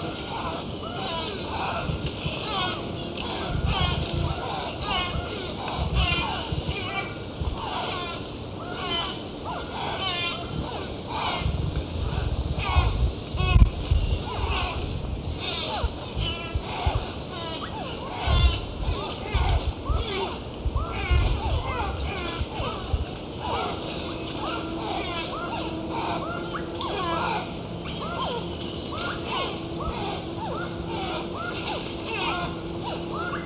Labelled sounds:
Russet-backed Oropendola (Psarocolius angustifrons)
- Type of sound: call